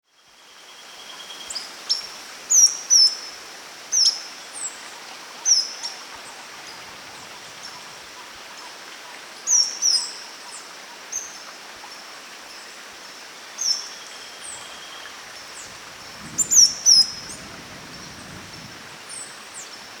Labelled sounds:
Blue-backed Tanager (Cyanicterus cyanicterus)
- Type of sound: call
- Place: French Guiana Régina, Montagne tortue, French Guiana
- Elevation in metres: 60
- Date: 2010-09-15